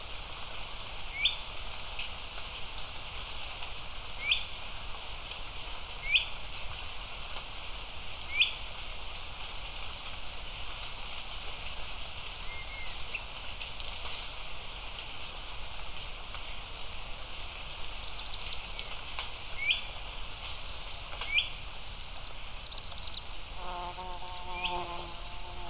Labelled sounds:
Slender-footed Tyrannulet (Zimmerius gracilipes)
- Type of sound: call
- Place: Cucuy road north of Sao Gabriel da Cachoeira, Amazonas, Brazil
- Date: 2006-07-24 15:30
- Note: ID certainty 100%. (Archiv. tape 394 side A track 18 seq. B)